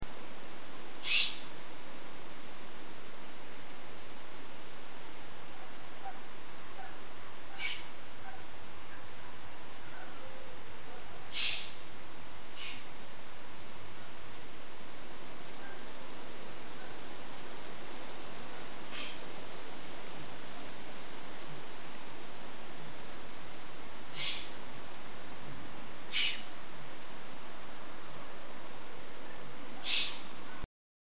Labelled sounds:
Eurasian Eagle-Owl (Bubo bubo)
- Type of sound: begging call
- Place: Flüh, Dorneck, Solothurn, Switzerland
- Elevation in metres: 420
- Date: 2017-07-01 23:00